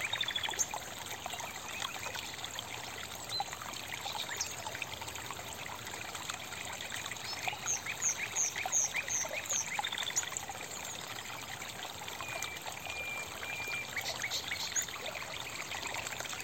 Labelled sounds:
Common Nightingale (Luscinia megarhynchos)